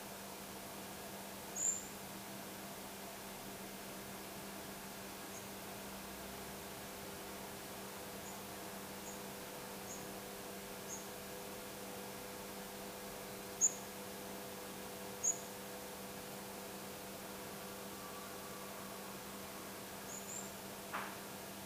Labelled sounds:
Common Firecrest (Regulus ignicapilla)
- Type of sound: nocturnal flight call
- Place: Rochefort, Charente-Maritime, Nouvelle-Aquitaine, France
- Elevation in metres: 10
- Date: 2022-10-16 05:30